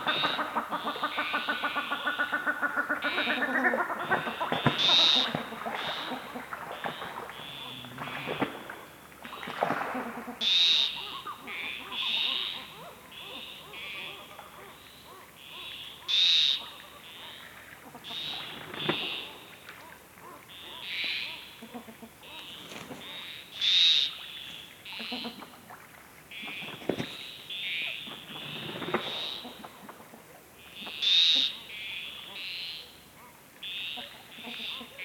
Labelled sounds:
Maned Duck (Chenonetta jubata)